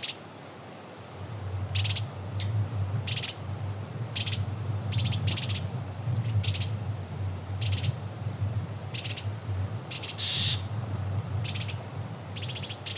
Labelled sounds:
Mexican Chickadee (Poecile sclateri)
- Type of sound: call
- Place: Rustler Park Rd, Chiricahua Natl Forest, Cochise County, Arizona, United States
- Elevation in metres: 2400
- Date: 2014-01-01 14:05
- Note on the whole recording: Same session and individuals as XC173157. Several birds foraging near roadside, making numerous chattering and some 'dee' calls. Habitat is montane ponderosa pine forest